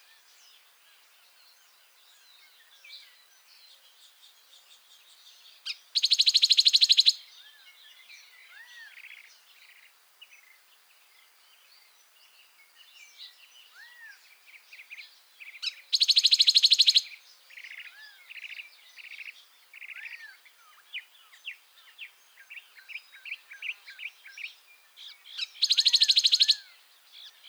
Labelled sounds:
Canyon Towhee (Melozone fusca)
- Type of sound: song